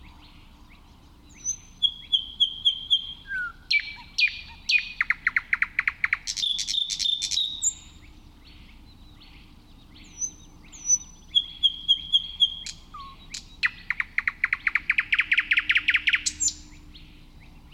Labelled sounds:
Thrush Nightingale (Luscinia luscinia)
- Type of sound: song